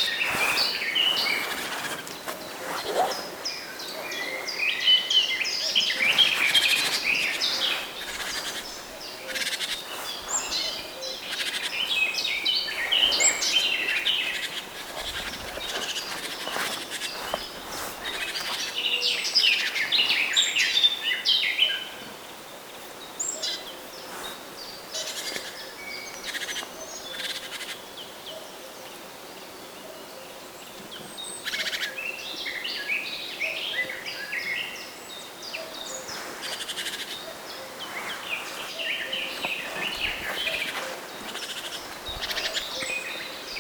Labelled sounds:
Great Tit (Parus major)
- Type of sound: call